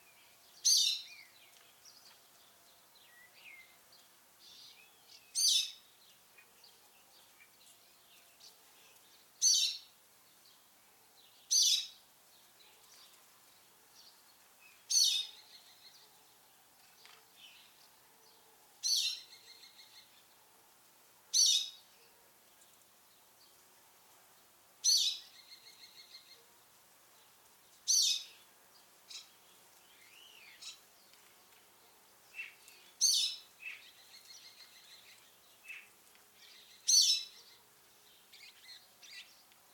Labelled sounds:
Rock Sparrow (Petronia petronia)
- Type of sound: call